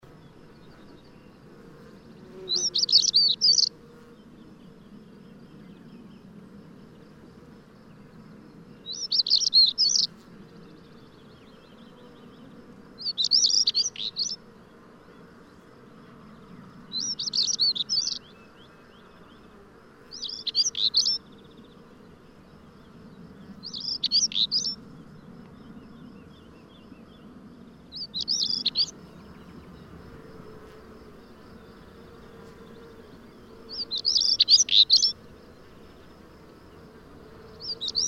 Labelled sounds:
European Stonechat (Saxicola rubicola)
- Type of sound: song
- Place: Guixers, El Solsonès, Catalunya, Spain
- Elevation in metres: 1300
- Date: 2019-06-16 11:10